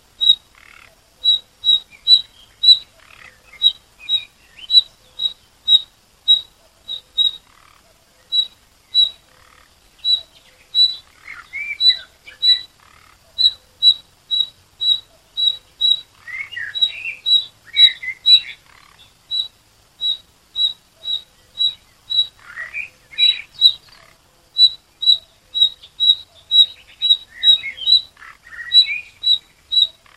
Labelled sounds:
Common Nightingale (Luscinia megarhynchos)
- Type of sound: call